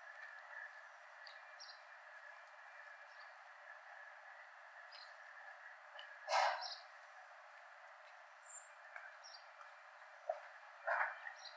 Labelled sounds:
Common Blackbird (Turdus merula)